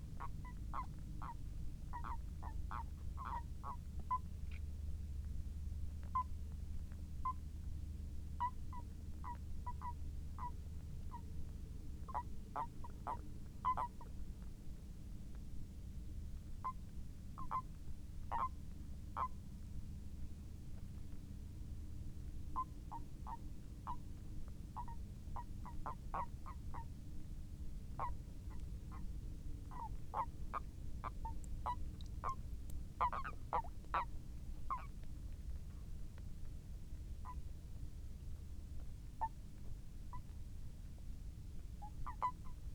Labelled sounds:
Common Toad (Bufo bufo)
- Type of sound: advertisement call